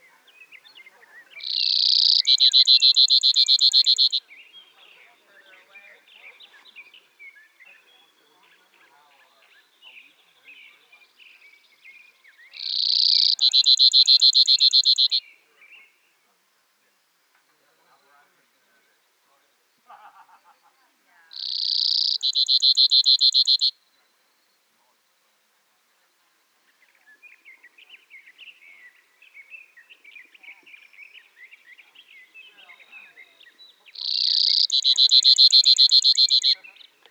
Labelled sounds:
Brewer's Sparrow (Spizella breweri)
- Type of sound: song
- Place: Diamond, Harney County, Oregon, United States
- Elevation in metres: 1300
- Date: 2014-05-25 07:55
- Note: Short song